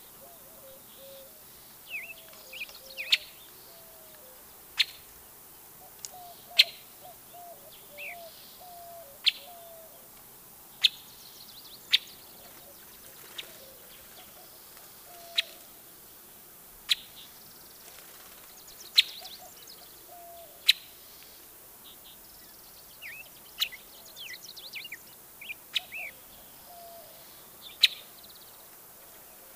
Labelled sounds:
Hepatic Tanager (Piranga hepatica)